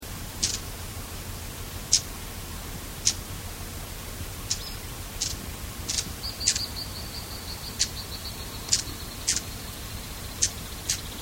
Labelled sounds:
Red-tailed Comet (Sappho sparganurus)
- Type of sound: call
- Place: Río Jaya Mayu, Cochabamba, Bolivia
- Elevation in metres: 2300
- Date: 1998-09-06 6:47
- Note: A juvenile while feeding. At 2300 m